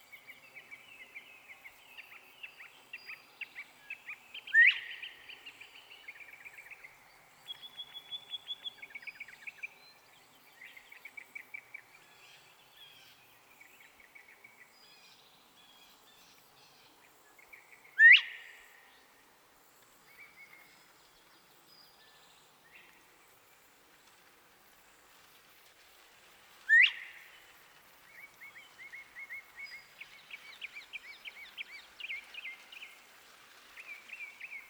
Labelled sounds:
Northern Bobwhite (Colinus virginianus)
- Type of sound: call